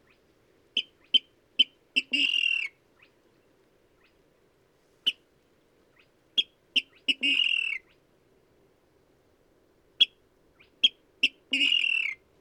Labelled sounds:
Water Rail (Rallus aquaticus)
- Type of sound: song